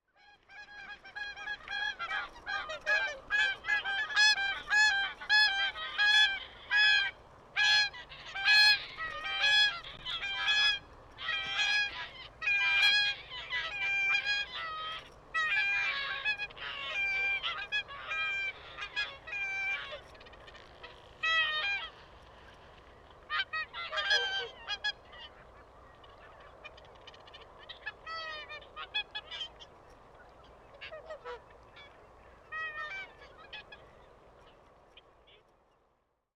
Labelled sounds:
Tundra Swan (Cygnus columbianus)
- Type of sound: call
- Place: Gees, Coevorden, Drenthe, Netherlands
- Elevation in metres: 10
- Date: 2023-01-24 15:08